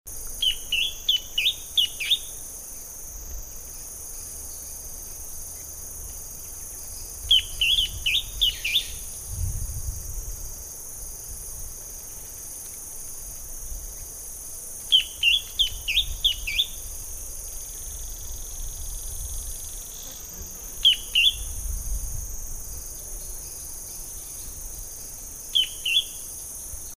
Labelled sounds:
Ferruginous Antbird (Drymophila ferruginea)
- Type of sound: song
- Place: São josé dos Campos/SP, Brazil
- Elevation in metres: 700
- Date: 2010-03-15